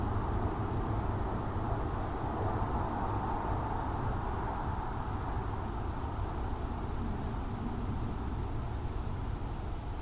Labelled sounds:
Common Kingfisher (Alcedo atthis)
- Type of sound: call
- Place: Wetland (near Asten), Asten, Noord-Brabant, Netherlands
- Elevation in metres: 30
- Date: 2021-08-21 06:39